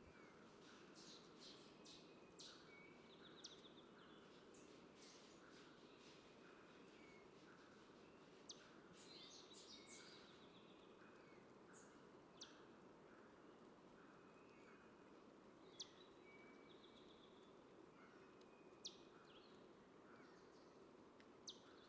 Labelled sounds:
Ovenbird (Seiurus aurocapilla)
- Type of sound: song